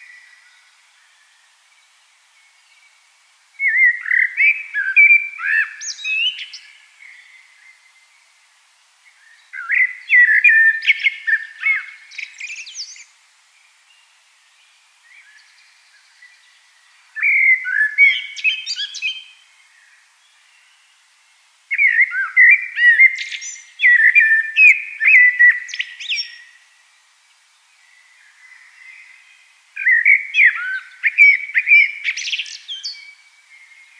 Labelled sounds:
Common Blackbird (Turdus merula)
- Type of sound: song